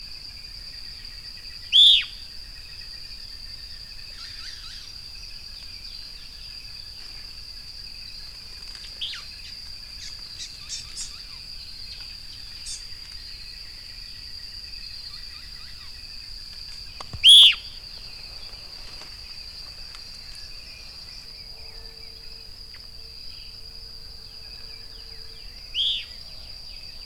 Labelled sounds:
Fuscous Flycatcher (Cnemotriccus fuscatus)